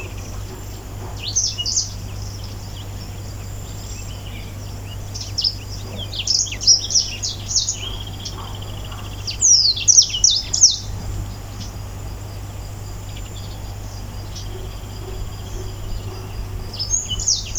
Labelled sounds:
White-rumped Seedeater (Crithagra leucopygia)
- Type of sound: song